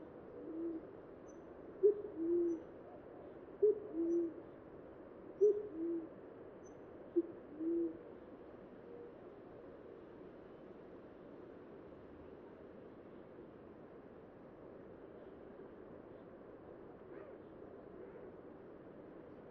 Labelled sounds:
Band-tailed Pigeon (Patagioenas fasciata)